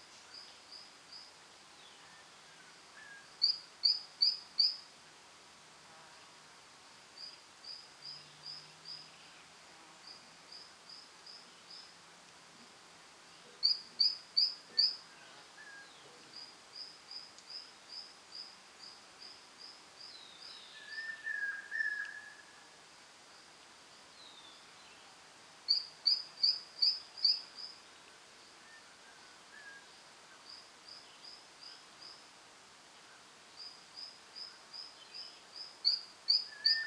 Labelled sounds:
Chestnut-crowned Antpitta (Grallaria ruficapilla)
- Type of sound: song